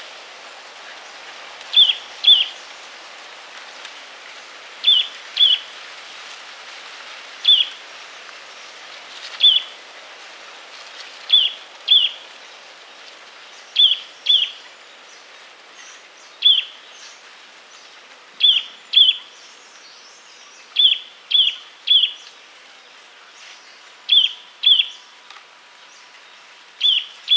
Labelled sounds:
Hill Prinia (Prinia superciliaris)
- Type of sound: song